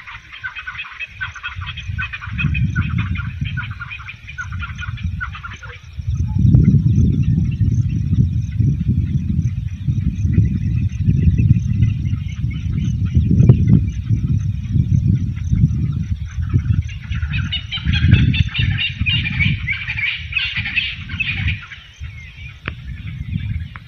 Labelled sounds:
Hildebrandt's Spurfowl (Pternistis hildebrandti)